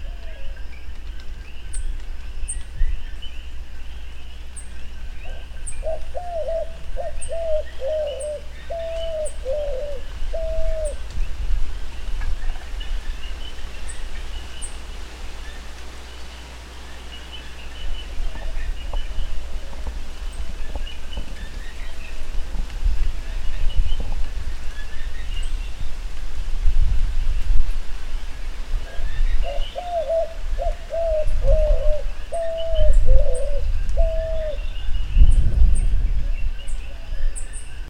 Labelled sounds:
White-winged Dove (Zenaida asiatica)
- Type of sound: song